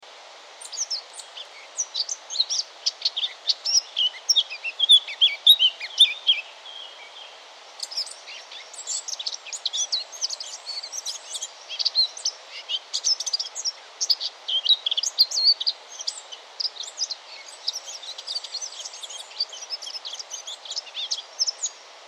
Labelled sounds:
Eurasian Blackcap (Sylvia atricapilla)
- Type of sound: song
- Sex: male
- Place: Pedralba, Portor, A Baña, A Coruña, Galicia, Spain
- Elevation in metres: 260
- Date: 2022-03-02 11:00
- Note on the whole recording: Main song and long song